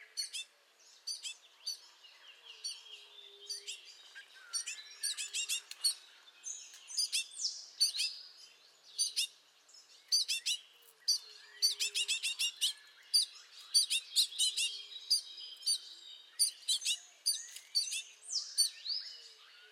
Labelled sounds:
Black-headed Siskin (Spinus notatus)
- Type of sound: call